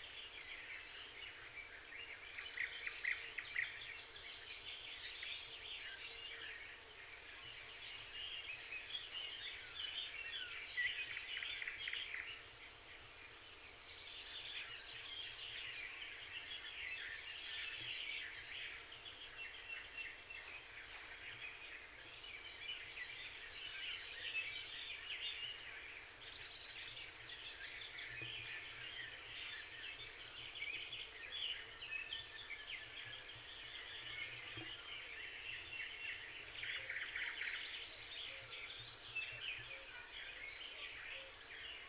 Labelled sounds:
Eurasian Treecreeper (Certhia familiaris)